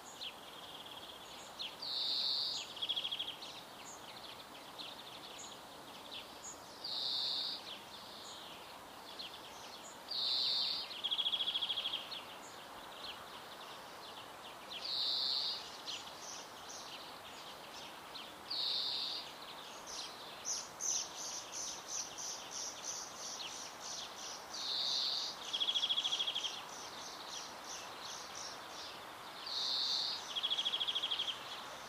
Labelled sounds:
European Greenfinch (Chloris chloris)